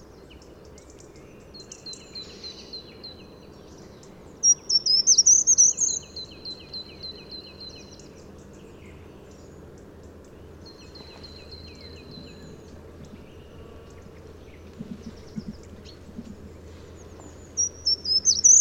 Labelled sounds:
Short-toed Treecreeper (Certhia brachydactyla)
- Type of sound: song